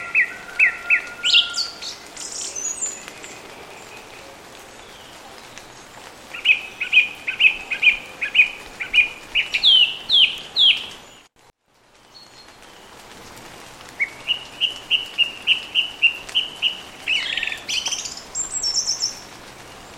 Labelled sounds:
Song Thrush (Turdus philomelos)
- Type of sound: song